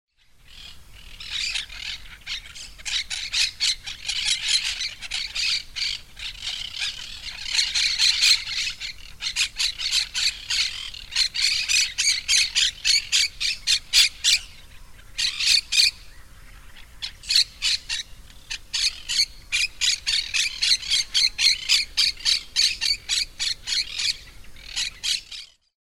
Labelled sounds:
Monk Parakeet (Myiopsitta monachus)
- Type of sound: call
- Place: Transpantaneira, Mato Grosso, Brazil
- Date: 2005-07-28 09:15
- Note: ID certainty 100%. (Archiv. tape 376 side B track 23 seq. B)